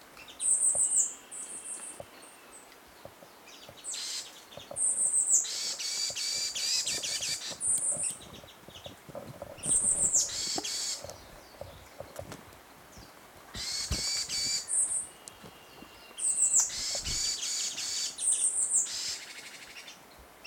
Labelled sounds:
Iriomote Tit (Sittiparus olivaceus)
- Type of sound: call